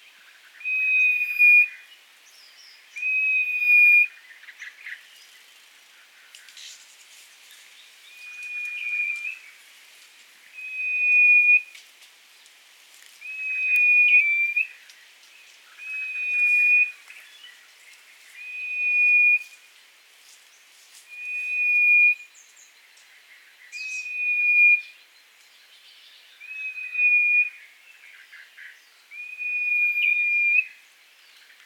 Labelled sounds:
Winifred's Warbler (Scepomycter winifredae)